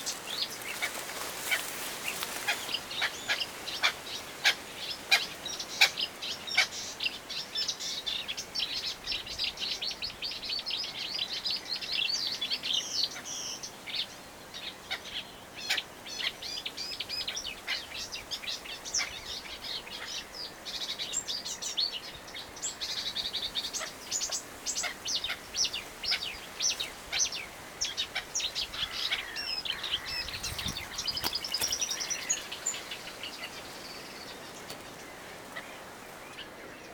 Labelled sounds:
Marsh Warbler (Acrocephalus palustris)
- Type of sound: song